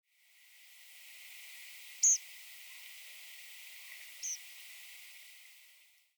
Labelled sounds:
Tree Pipit (Anthus trivialis)
- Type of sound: during migration, flight call
- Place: Gmina Janowo, Nidzica County, Warmian-Masurian Voivodeship, Poland
- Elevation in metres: 130
- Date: 2013-08-27 18:00
- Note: Habitat: wet meadows